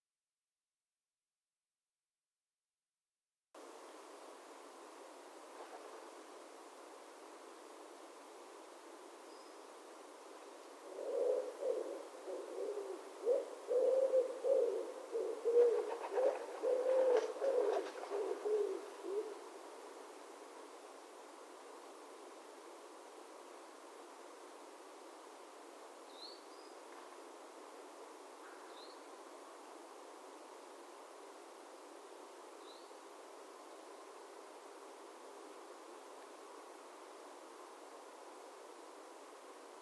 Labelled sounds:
Common Wood Pigeon (Columba palumbus)
- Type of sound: song